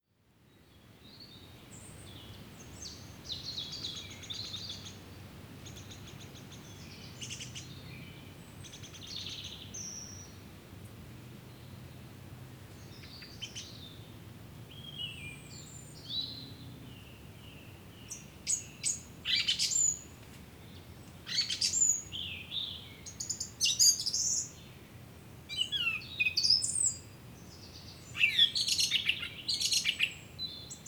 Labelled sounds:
Song Thrush (Turdus philomelos)
- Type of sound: call, song
- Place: Naturpark Stromberg-Heuchelberg, Baden-Württemberg, Germany
- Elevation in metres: 400
- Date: 2020-05-30 21:23
- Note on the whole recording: Unattended recording from frequently used forest track in mixed forest. Equipment: Sony PCM-D100. Not exact location. Extract of XC686447